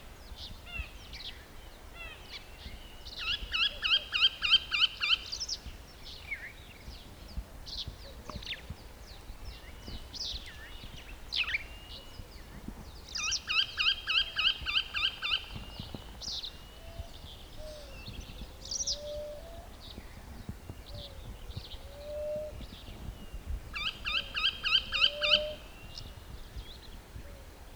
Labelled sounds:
Red-throated Wryneck (Jynx ruficollis)
- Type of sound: call